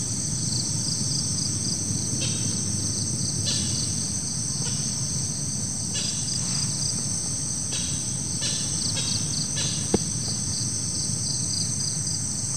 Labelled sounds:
Luzon Hornbill (Penelopides manillae)
- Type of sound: call